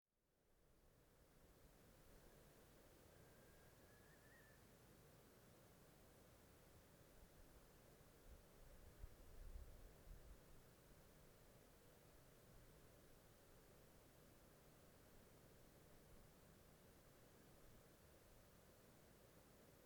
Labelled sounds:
Western Barn Owl (Tyto alba)
- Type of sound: call
- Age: adult
- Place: Rùm, Highland Council, Scotland, United Kingdom
- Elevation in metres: 10
- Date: 2022-04-23 00:43